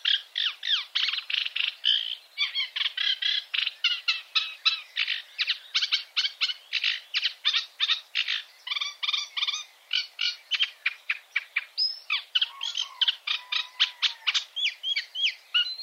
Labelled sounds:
Eurasian Reed Warbler (Acrocephalus scirpaceus)
- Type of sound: song